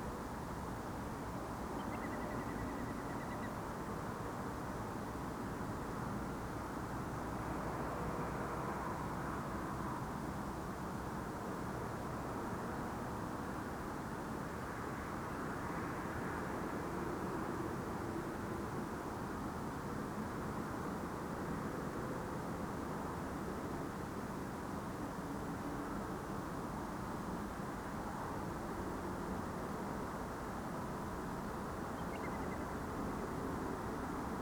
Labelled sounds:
Little Grebe (Tachybaptus ruficollis)
- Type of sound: nocturnal flight call